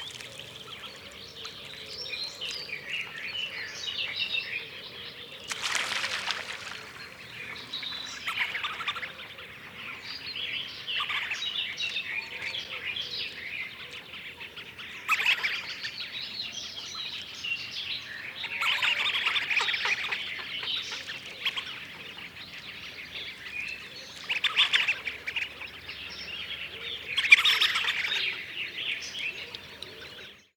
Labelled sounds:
Tufted Duck (Aythya fuligula)
- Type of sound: call